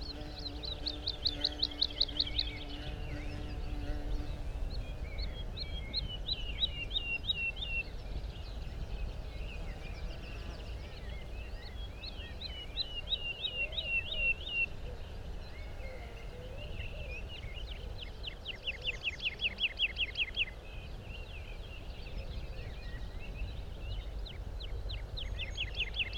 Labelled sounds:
Woodlark (Lullula arborea)
- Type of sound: song